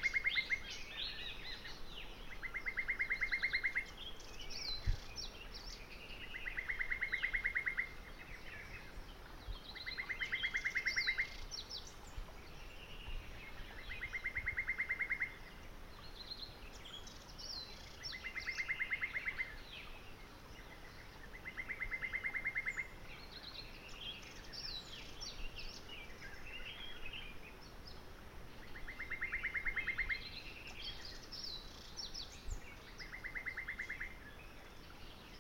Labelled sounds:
Grey-capped Warbler (Eminia lepida)
- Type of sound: song